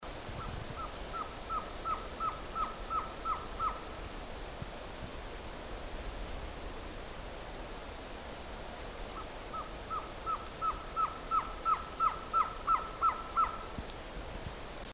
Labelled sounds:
Surucua Trogon (Trogon surrucura)
- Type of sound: song
- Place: Estacao Ecologica de Jatai - Luis Antonio, Sao Paulo State, Brazil
- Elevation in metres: 651